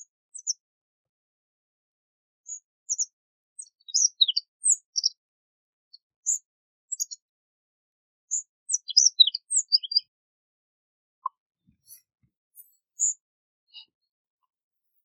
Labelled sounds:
Rock Bunting (Emberiza cia)
- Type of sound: song